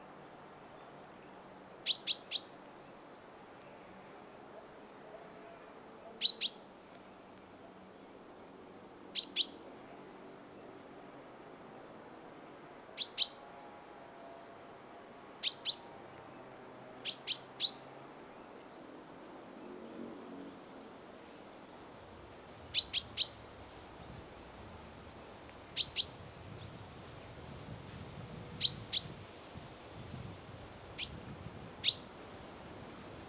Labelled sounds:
Common Chaffinch (Fringilla coelebs)
- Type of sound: call
- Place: Gmina Góra (near Radosław), górowski, Dolnośląskie, Poland
- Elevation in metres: 80
- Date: 2023-01-14 12:52